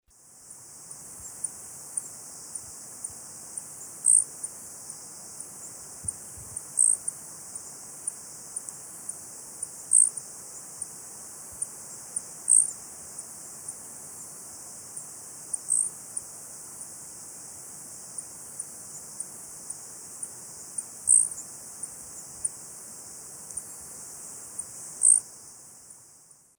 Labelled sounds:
Golden-crowned Tanager (Iridosornis rufivertex)
- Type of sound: song
- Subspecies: rufivertex
- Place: Morona-Santiago: upper Gualaceo-Limón road, Ecuador
- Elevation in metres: 2900